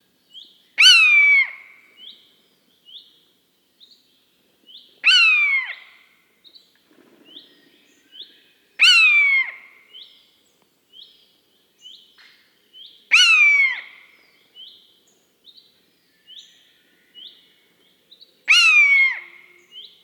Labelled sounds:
Common Buzzard (Buteo buteo)
- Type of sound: alarm call
- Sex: female
- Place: Northumberland, England, United Kingdom
- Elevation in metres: 300
- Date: 2018-05-31 07:00
- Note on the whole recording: perched near nest